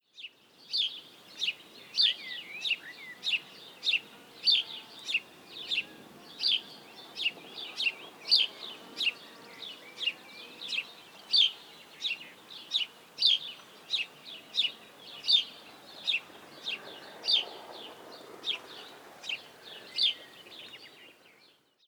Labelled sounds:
Italian Sparrow (Passer italiae)
- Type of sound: song
- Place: Les Ferres, Alpes-Maritimes, Provence-Alpes-Côte d'Azur, France
- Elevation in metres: 550
- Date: 2015-05-08 15:00